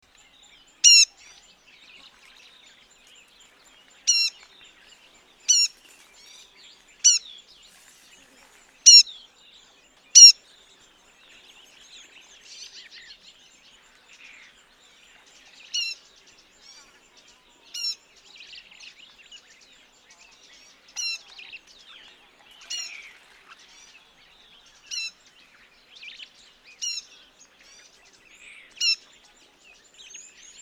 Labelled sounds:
Grey-backed Camaroptera (Camaroptera brevicaudata)
- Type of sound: call
- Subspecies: abessinica
- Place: Gambela, trail from the Metu road to the Baro River, Ethiopia
- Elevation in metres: 460
- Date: 2014-12-14 15:15
- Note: calls from the same bird as in XC277081, in response to playback